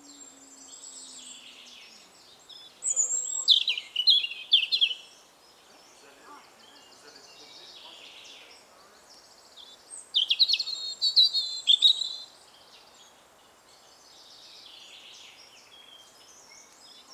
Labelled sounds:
European Robin (Erithacus rubecula)
- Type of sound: song